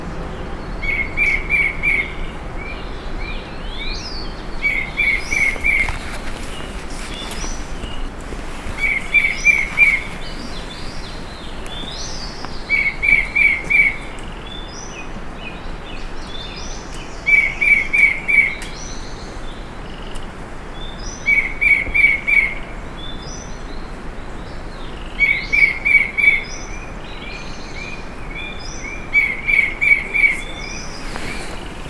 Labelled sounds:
Streaked Barwing (Actinodura souliei)
- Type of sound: song
- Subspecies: souliei
- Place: Hailuogou, Minya Konka, Sichuan, China
- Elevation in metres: 2800
- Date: 2017-06-20 11:00
- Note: This species is very scarce and in my eyes under threat by habitat loss. It is rather territorial and very sensitive to playback thus easily disturbed. Therefore I'd urge everybody to use the sound recording extremely carefully and reasonably or better not at all!The bird will thank you!!